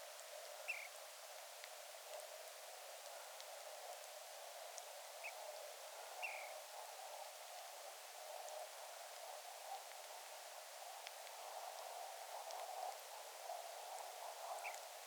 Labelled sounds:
Eurasian Dotterel (Charadrius morinellus)
- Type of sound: call